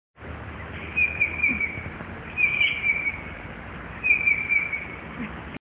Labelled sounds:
Banded Bay Cuckoo (Cacomantis sonneratii)
- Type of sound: song
- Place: Bajulmati river, Baluran National park, East Java, Indonesia
- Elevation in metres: 45
- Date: 2013-06-27 14:15
- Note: Bajulmati river is pristine but surrounded by Tectona trees production forest. The weather was good. The sound is quite loud